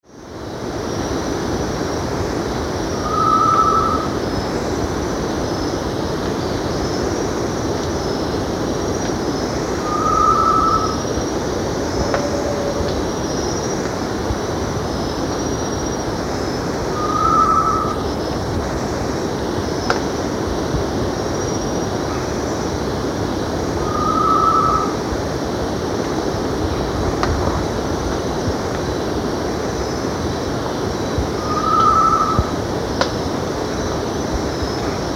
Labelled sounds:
Grey Tinamou (Tinamus tao)
- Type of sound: female song
- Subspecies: kleei
- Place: Morona-Santiago: e-slope Cord. de Cutucú: Unnsuants, Ecuador
- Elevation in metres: 1025
- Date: 2002-01-24 17:41